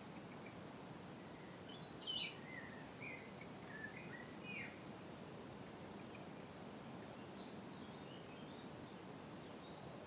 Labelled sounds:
Eurasian Golden Oriole (Oriolus oriolus)
- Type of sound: song